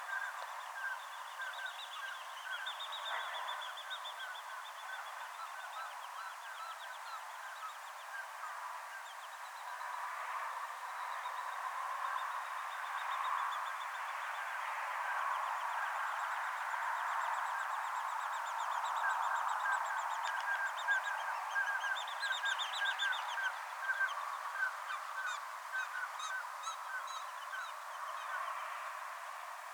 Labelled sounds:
Common Scoter (Melanitta nigra)
- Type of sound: nocturnal flight call
- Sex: female, male
- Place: Belz, Morbihan, Bretagne, France
- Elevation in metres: 10
- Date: 2023-03-27 22:30